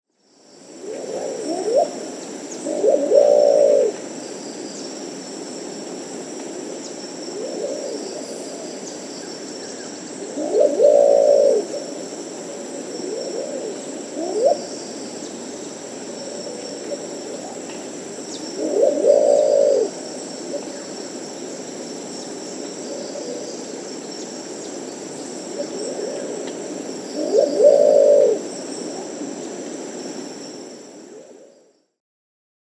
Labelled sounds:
Green Imperial Pigeon (Ducula aenea)
- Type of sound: call, song
- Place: Kulisusu Utara, Kabupaten Buton Utara, Sulawesi Tenggara, Indonesia
- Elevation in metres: 40
- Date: 2016-07-14